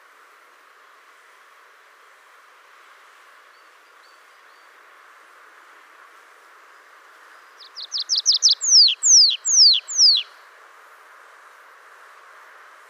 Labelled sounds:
Tree Pipit (Anthus trivialis)
- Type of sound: song